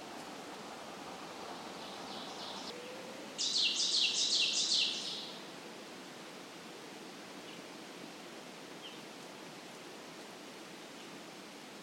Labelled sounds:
Ovenbird (Seiurus aurocapilla)